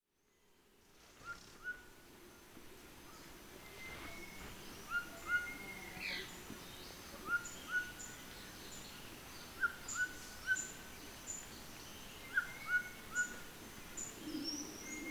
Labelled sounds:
White-bearded Manakin (Manacus manacus)
- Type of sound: call
- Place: Finca La Envidia, Vereda Puna Puna, Tame, Arauca, Colombia
- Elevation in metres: 305
- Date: 2015-04-03 08:10
- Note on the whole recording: ID accurancy: 100%. Habitat: Second growth forest border near to Rio Puna Puna. Distance to mic: 30 m. Tascam DR-100MKII, Sennheiser ME66. Reference: 150403_2298